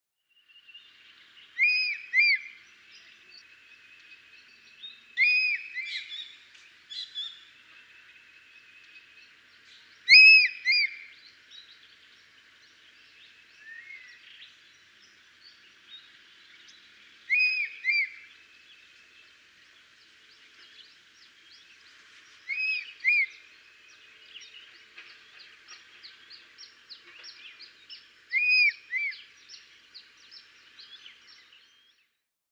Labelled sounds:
Crested Serpent Eagle (Spilornis cheela)
- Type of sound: call
- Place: Kuala Selangor, Selangor, Malaysia
- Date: 2014-06-08 11:00